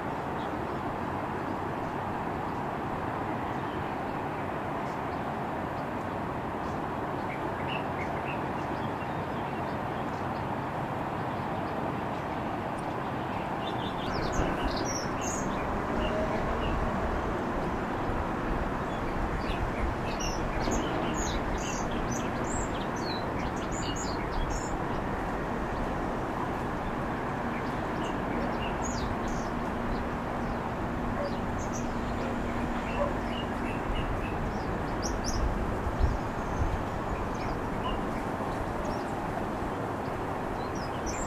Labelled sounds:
Black-faced Bunting (Emberiza spodocephala)
- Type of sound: song